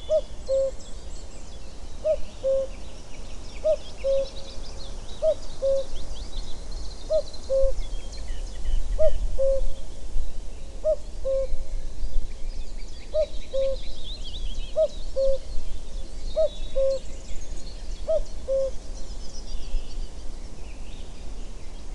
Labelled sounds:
Common Cuckoo (Cuculus canorus)